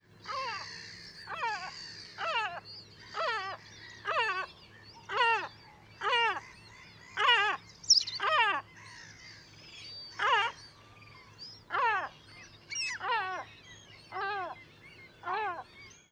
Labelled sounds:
Great Black-backed Gull (Larus marinus)
- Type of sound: alarm call
- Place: Lövöbådan, Västerbottens län, Sweden
- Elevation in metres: 0
- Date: 2019-07-25 20:00